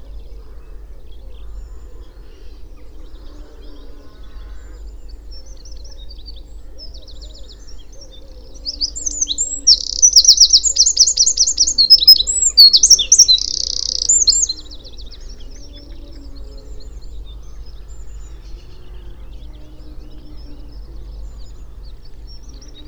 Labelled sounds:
Eurasian Wren (Troglodytes troglodytes)
- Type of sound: song